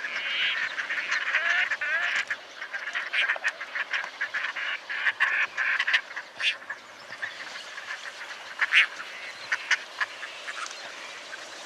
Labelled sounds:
Crested Duck (Lophonetta specularioides)
- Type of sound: call